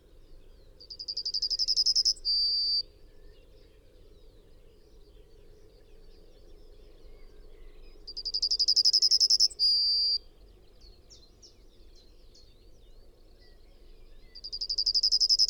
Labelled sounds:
Yellowhammer (Emberiza citrinella)
- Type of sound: song